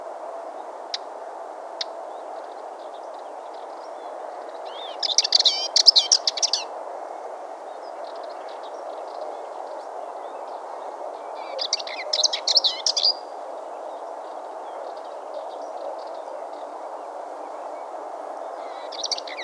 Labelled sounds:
Eastern Subalpine Warbler (Curruca cantillans)
- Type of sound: call, song
- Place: Les Angles, Gard, Occitanie, France
- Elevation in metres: 150
- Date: 2021-03-29 09:00